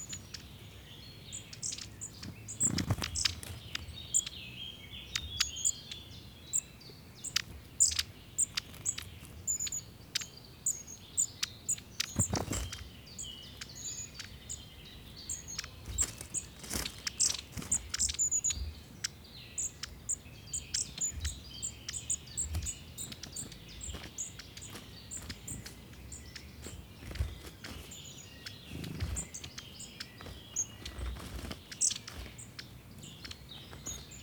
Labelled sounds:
Long-tailed Tit (Aegithalos caudatus)